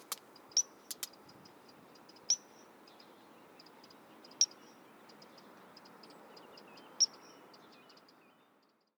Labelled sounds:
Eurasian Coot (Fulica atra)
- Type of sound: call
- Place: Pont-audemer : Esat Papillons Blancs (La Véronne) (near Pont-Audemer), Eure, Normandie, France
- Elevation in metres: 10
- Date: 2024-04-20 12:43